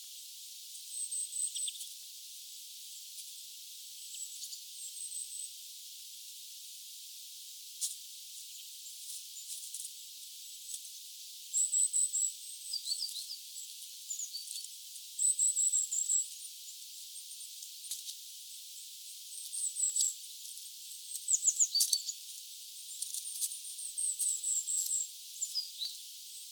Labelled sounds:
Goldcrest (Regulus regulus)
- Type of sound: call